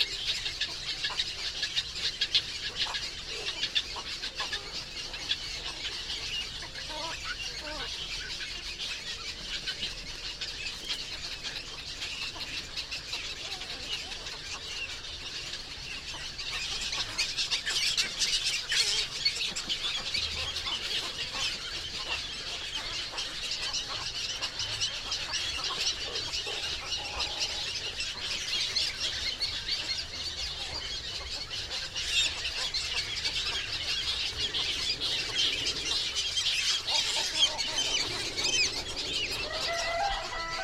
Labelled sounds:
Western Cattle Egret (Bubulcus ibis)